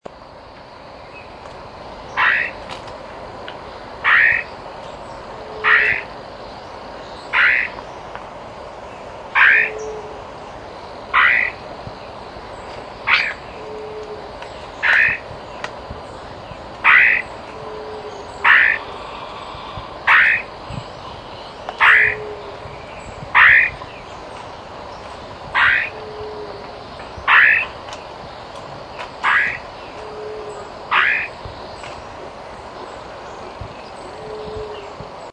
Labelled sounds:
Plain Antvireo (Dysithamnus mentalis)
- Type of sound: alarm call
- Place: Tijuca National Park - RJ, Brazil
- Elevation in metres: 700
- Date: 2006-12-27 10:00